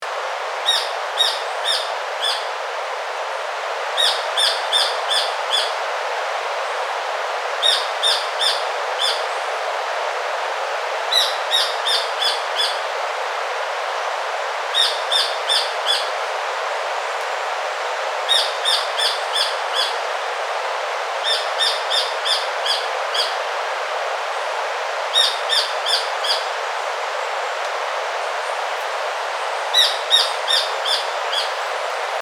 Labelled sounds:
Black-billed Treehunter (Thripadectes melanorhynchus)
- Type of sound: song
- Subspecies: melanorhynchus
- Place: Old Loja-Zamora road, Zamora-Chinchipe, Ecuador
- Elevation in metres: 1400
- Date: 2007-12-23 07:00
- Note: heavy river noise in the background